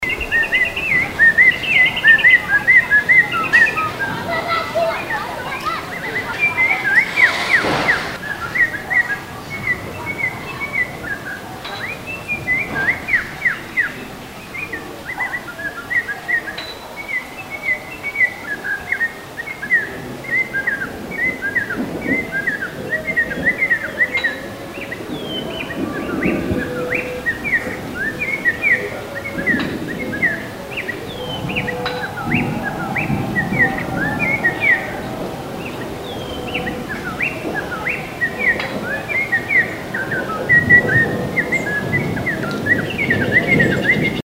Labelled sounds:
Snowy-crowned Robin-Chat (Cossypha niveicapilla)
- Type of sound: song
- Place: Kilum Lodge, Njotin, Cameroon
- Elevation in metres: 2300
- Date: 2012-03-04
- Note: singing from a tree grove next to the hotel, lodge is so new only the foundation appears on Google Earth